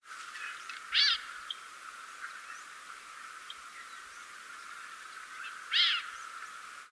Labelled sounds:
Mourning Sierra Finch (Rhopospina fruticeti)
- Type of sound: call
- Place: Santa Eulalia Valley, Lima, Peru
- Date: 2008-08-10 07:00
- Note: ID certainty 100%. (Archiv. tape 539 side A track 136 seq. A)